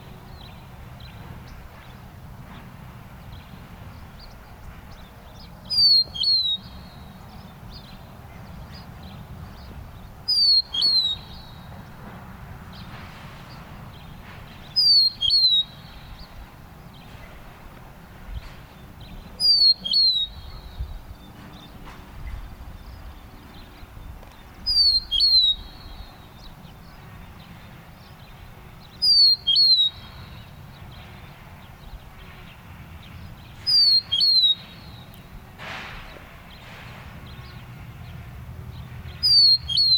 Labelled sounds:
Rufous-naped Lark (Mirafra africana)
- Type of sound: song